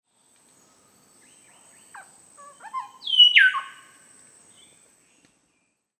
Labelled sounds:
Sepik-Ramu Shrikethrush (Colluricincla tappenbecki)
- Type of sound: song
- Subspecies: tappenbecki
- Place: Frieda River Plains, East Sepik Province, Papua New Guinea
- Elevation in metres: 50
- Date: 2010-06-10 09:00